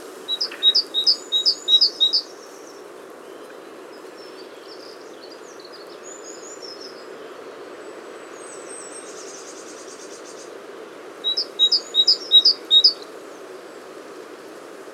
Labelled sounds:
Great Tit (Parus major)
- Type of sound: song